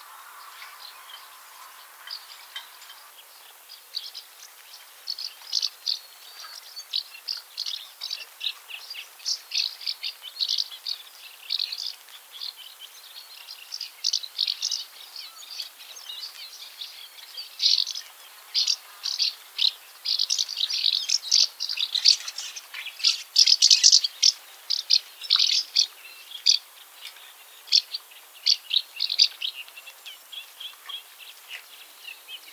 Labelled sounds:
Common House Martin (Delichon urbicum)